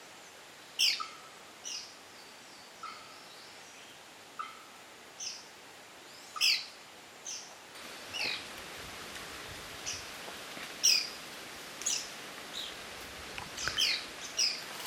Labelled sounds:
White-bearded Manakin (Manacus manacus)